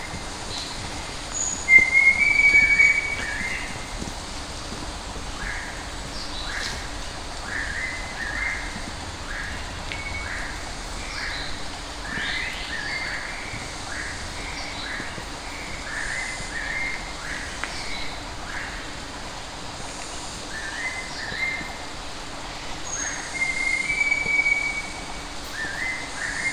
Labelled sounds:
Fairy Pitta (Pitta nympha)
- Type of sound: song
- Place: Jiuliushan NR, Jiangxi, China
- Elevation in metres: 400
- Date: 2017-05-02 15:30